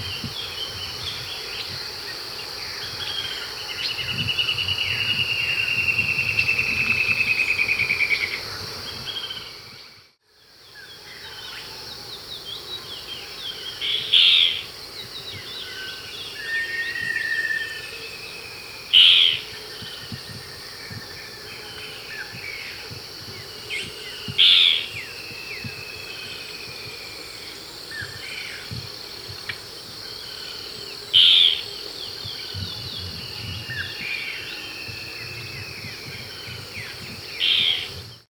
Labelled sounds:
White-browed Antbird (Myrmoborus leucophrys)